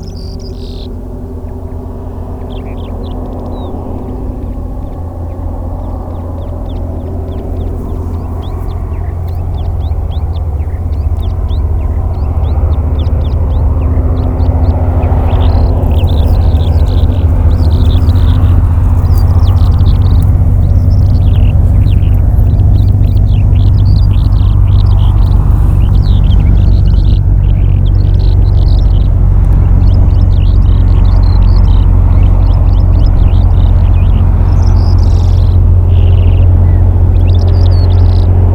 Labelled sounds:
Calandra Lark (Melanocorypha calandra)
- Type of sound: song